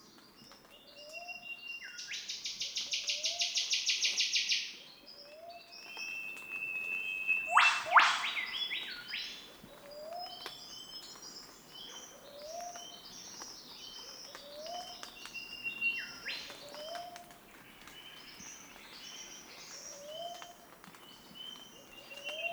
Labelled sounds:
Rufous Scrubbird (Atrichornis rufescens)
- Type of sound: song
- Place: Upper Horseshoe Creek, Kyogle Council, New South Wales, Australia
- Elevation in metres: 1100
- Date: 2022-12-11 08:30
- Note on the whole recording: bird on ground or near ground in dense vine thicket, 5 distant, typical "machine-gun" call